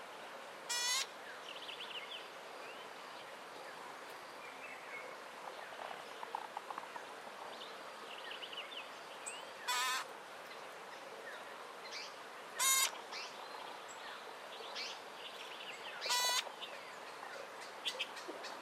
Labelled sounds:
Green-backed Camaroptera (Camaroptera brachyura)